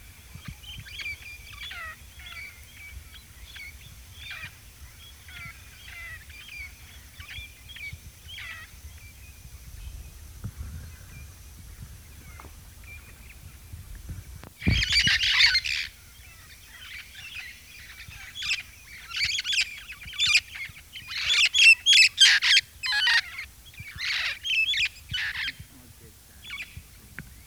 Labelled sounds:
Red-lored Amazon (Amazona autumnalis)
- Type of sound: call